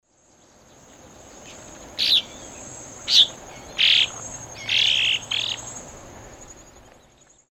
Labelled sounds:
Grey-breasted Martin (Progne chalybea)
- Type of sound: take-off and flight calls
- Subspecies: chalybea
- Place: Manabí: Pedernales, Ecuador
- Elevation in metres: 30